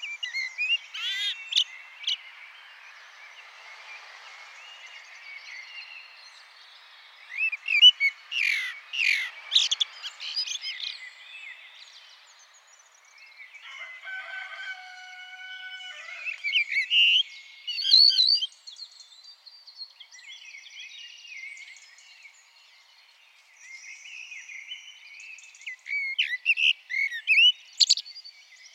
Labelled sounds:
Common Blackbird (Turdus merula)
- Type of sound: song